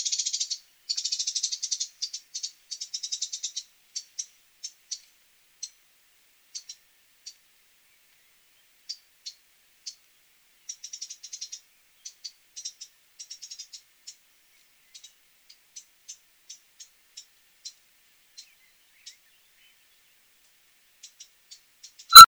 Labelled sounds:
Cetti's Warbler (Cettia cetti)
- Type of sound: alarm call